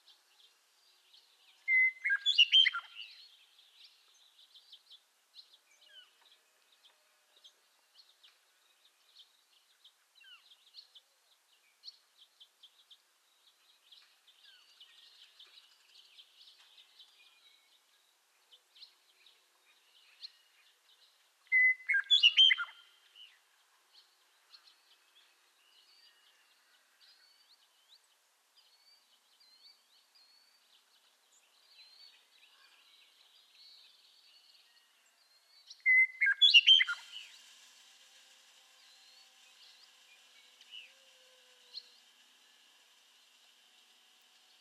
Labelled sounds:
Western Meadowlark (Sturnella neglecta)
- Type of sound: song